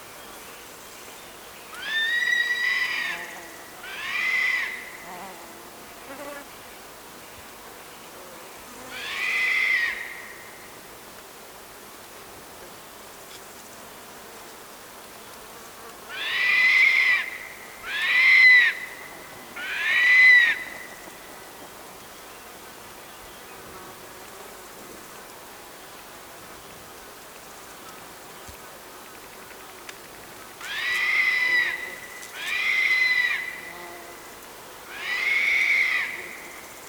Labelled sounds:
Greater Spotted Eagle (Clanga clanga)
- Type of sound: alarm call, flight call
- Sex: female
- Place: Stolinski rajon, Brest Region, Belarus
- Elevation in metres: 130
- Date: 2016-07-01 15:30
- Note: Approximate location. Alarm call near the nest in response to presence of White-tailed eagle